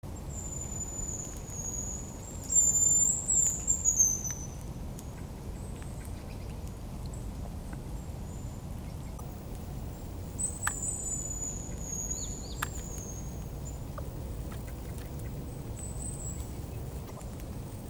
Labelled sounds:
Hazel Grouse (Tetrastes bonasia)
- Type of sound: call
- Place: Zvenigovsky District, Mari El Republic, Russian Federation
- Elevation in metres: 80
- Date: 2013-09-13 07:30